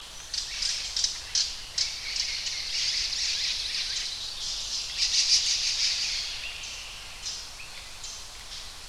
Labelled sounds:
Black-throated Jay (Cyanolyca pumilo)
- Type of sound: call
- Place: Lagos de Montebello, Chiapas, Mexico
- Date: 2003-04-12 07:45
- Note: ID certainty 80%. (Archiv. tape 164 side B track 27 seq. A)